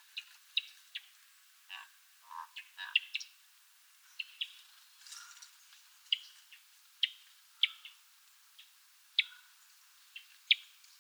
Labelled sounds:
Hermit Thrush (Catharus guttatus)
- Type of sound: call